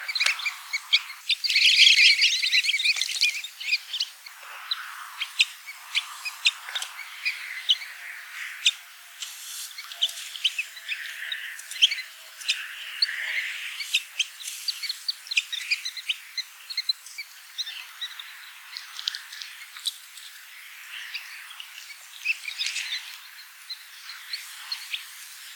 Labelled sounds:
Sanderling (Calidris alba)
- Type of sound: call, various calls
- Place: Hyères, Var, Provence-Alpes-Côte d'Azur, France
- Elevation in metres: 0
- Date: 2017-04-28 18:30